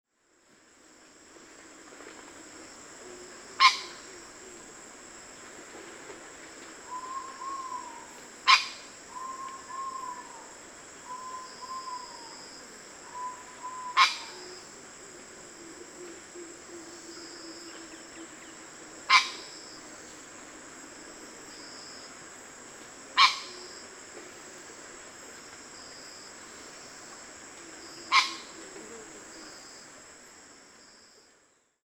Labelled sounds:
Halmahera Paradise-crow (Lycocorax pyrrhopterus)
- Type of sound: call
- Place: Lolobata National Park, Binagara Halmahera, Indonesia
- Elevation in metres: 190
- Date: 2015-01-05 10:05